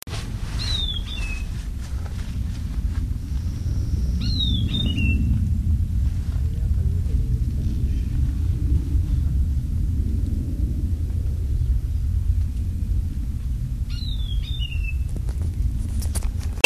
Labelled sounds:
Sooty-headed Wren (Pheugopedius spadix)
- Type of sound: song
- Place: Colombia Cerro de la Paz, nr. Serrania de los Yariguies, mun. Zapatoca Santande, Colombia
- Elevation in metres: 1300